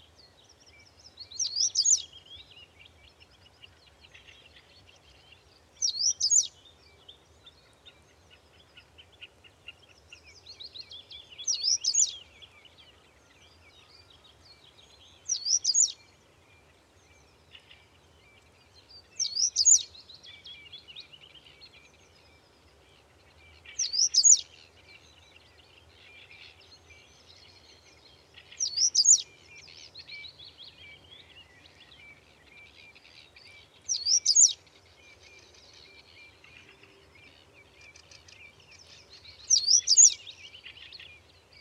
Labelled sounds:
Citrine Wagtail (Motacilla citreola)
- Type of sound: song